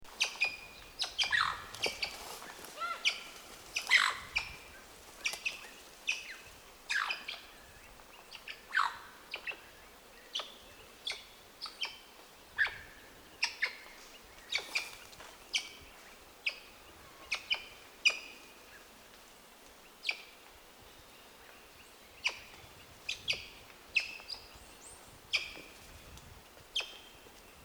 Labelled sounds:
Black-throated Magpie-Jay (Calocitta colliei)
- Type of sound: alarm call, call
- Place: Reserva Monte Mojino, Sonora, Mexico
- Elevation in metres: 320
- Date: 2013-12-16 14:00
- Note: Several individuals calling from Arroyo Verde